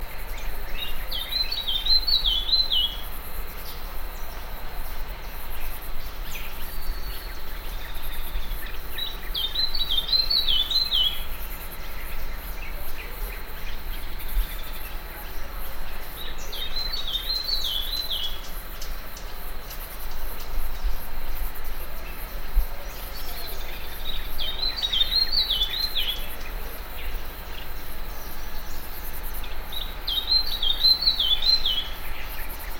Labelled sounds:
White-browed Crombec (Sylvietta leucophrys)
- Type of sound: song
- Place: Kahuzi-Biega National Park, Tshivanga, Congo (Democratic Republic)
- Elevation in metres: 2100
- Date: 2012-04-24
- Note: Probably same individual as XC105986, and possibly in response to playback of that recording. Not seen; identified by Alfred Twinomujuni